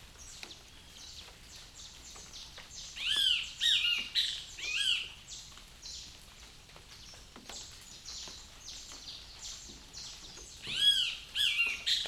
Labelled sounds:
Great Kiskadee (Pitangus sulphuratus)
- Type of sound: song